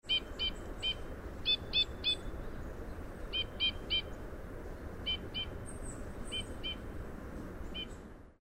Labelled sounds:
Two-barred Crossbill (Loxia leucoptera)
- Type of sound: call
- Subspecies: bifasciata
- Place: Västersjön, Skåne County, Sweden
- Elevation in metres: 120
- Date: 2011-10-14 10:00